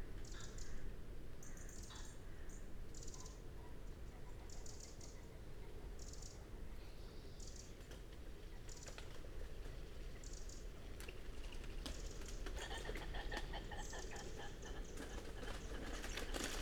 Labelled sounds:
Common Pheasant (Phasianus colchicus)
- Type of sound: call